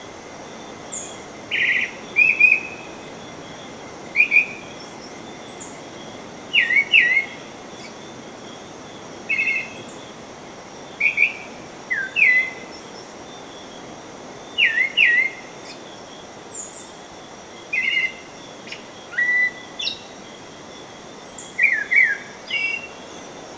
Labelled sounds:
White-chinned Thrush (Turdus aurantius)
- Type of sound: song